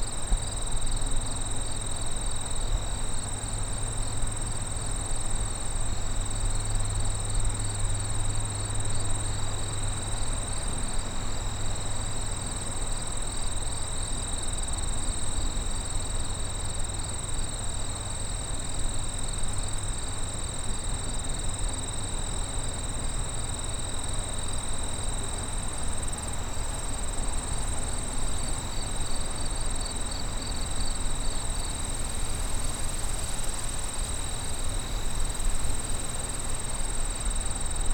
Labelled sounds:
Four-spotted tree cricket (Oecanthus quadripunctatus)
- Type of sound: calling song